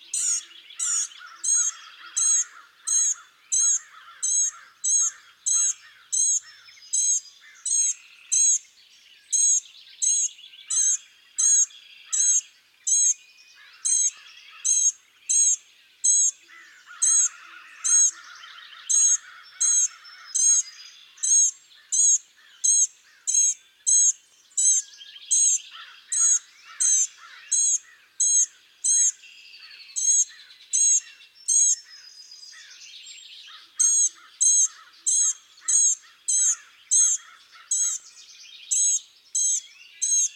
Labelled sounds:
Blue-grey Gnatcatcher (Polioptila caerulea)
- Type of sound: call